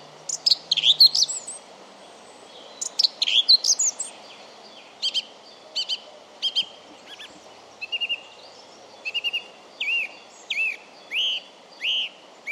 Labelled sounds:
Song Thrush (Turdus philomelos)
- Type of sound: song